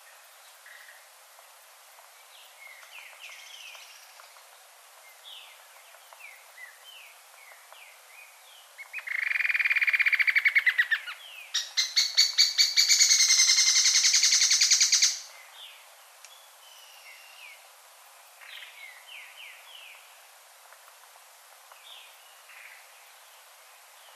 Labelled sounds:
Black-capped Antwren (Herpsilochmus atricapillus)
- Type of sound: song